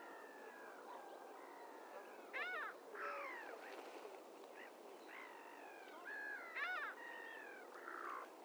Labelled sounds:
Mediterranean Gull (Ichthyaetus melanocephalus)
- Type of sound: flight call
- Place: Observatoire ornithologique (near Hillion), Côtes-d'Armor, Bretagne, France
- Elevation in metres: 0
- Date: 2024-01-10 16:00
- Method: in the hand